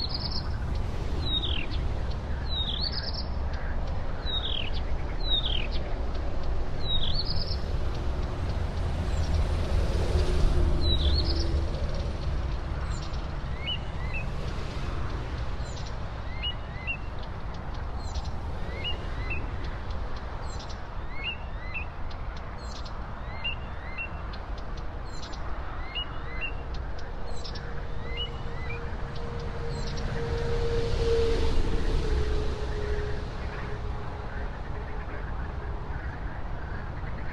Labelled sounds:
Blyth's Reed Warbler (Acrocephalus dumetorum)
- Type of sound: song